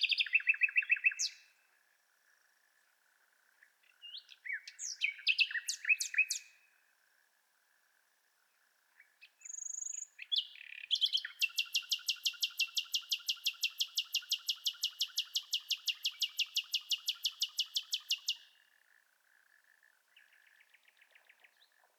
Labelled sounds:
Common Nightingale (Luscinia megarhynchos)
- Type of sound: song